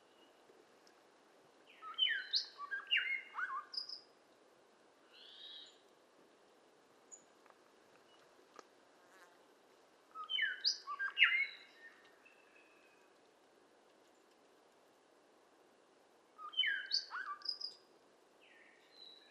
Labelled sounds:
Blue Mockingbird (Melanotis caerulescens)